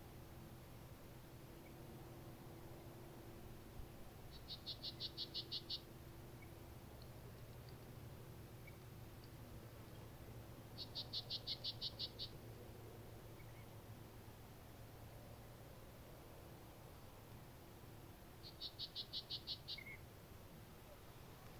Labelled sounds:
Black-tailed Gnatcatcher (Polioptila melanura)
- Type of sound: song